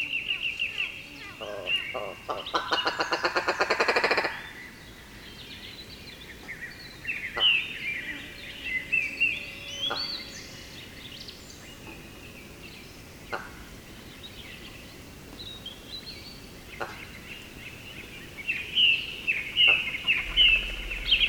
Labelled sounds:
Willow Ptarmigan (Lagopus lagopus)